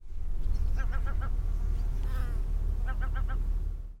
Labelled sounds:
Great Black-backed Gull (Larus marinus)
- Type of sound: call, flight call
- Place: Grenen, Skagen, Frederikshavn Municipality, North Denmark Region, Denmark
- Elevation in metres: 0
- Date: 2022-08-13 09:00